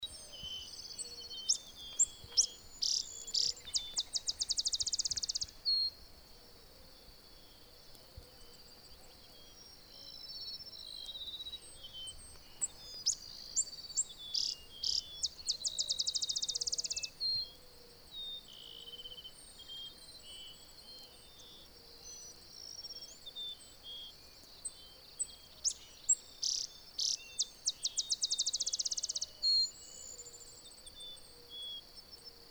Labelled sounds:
Botteri's Sparrow (Peucaea botterii)
- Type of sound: song
- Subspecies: arizonae
- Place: San Bernardino National Wildlife Refuge, Cochise County, Arizona, United States
- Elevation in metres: 1100
- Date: 2011-08-13 06:31